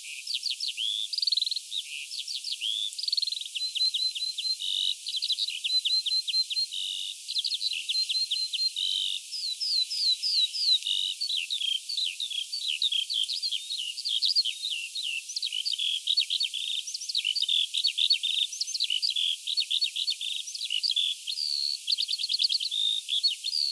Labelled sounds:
Eurasian Skylark (Alauda arvensis)